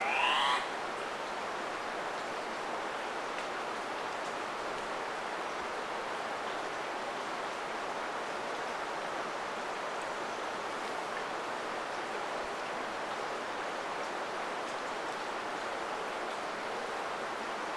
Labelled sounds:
Andean Cock-of-the-rock (Rupicola peruvianus)
- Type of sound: song
- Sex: male
- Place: Parque Regional Barbas-Bremen, Filandia, Quindio, Colombia
- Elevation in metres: 1800
- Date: 2013-01-09 09:50
- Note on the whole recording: Ref OHM257. Rewrite XC128544. Natural vocalization. Distance to Mic: 20-40 meters. One males in middle strata inside the forest, near to Barbas river. Low Montane Cloud Forest. Sunny weather. Not filtering